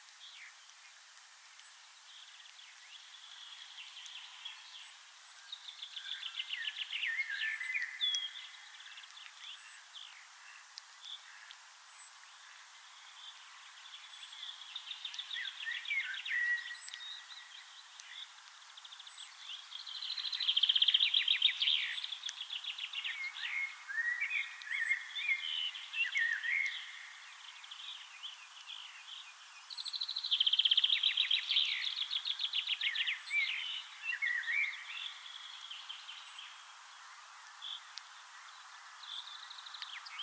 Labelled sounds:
Common Blackbird (Turdus merula)
- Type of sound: song